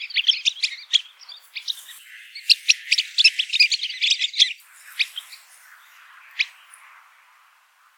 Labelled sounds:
Sanderling (Calidris alba)
- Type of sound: flight call
- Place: Hyères, Var, Provence-Alpes-Côte d'Azur, France
- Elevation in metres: 0
- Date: 2017-04-28 18:30